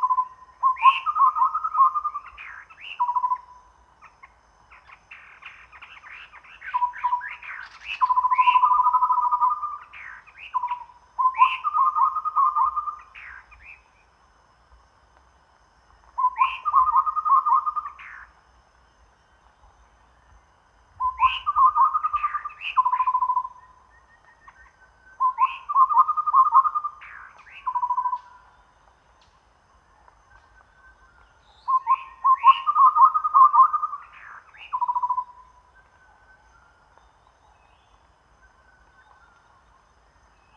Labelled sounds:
Chestnut-rumped Babbler (Stachyris maculata)
- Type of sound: song